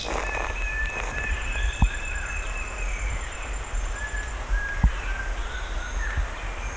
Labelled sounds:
Mouse-colored Antshrike (Thamnophilus murinus)
- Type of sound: song
- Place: Rio Grande, Sierra de Imataca, Bolivar, Venezuela
- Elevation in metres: 320
- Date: 1994-07-15